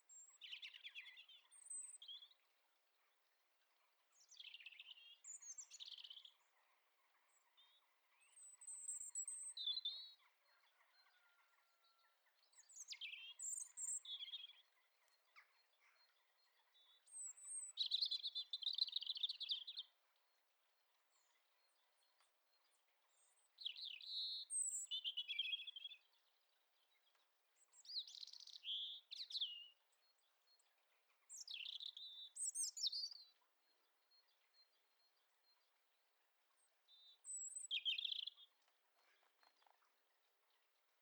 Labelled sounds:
European Robin (Erithacus rubecula)
- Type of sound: song